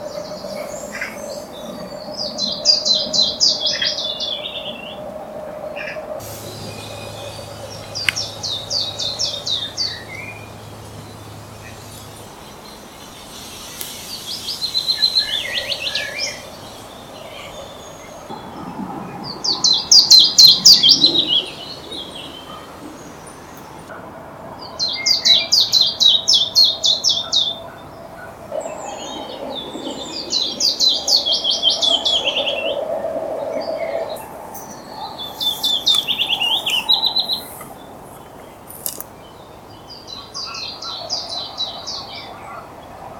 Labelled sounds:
Willow Warbler (Phylloscopus trochilus)
- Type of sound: aberrant
- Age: adult
- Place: Leeds District (near Leeds), West Yorkshire, England, United Kingdom
- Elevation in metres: 50
- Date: 2022-05-20 11:30
- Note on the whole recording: This bird was seen in the tree canopy collecting food, but sang often, In some cases its song was Willow Warbler, but the other main call was something different possibly Chiffchaff?